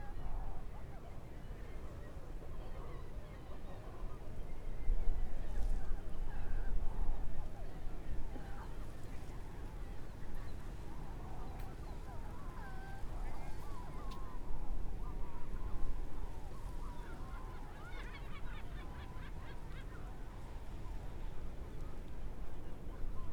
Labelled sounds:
Manx Shearwater (Puffinus puffinus)
- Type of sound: call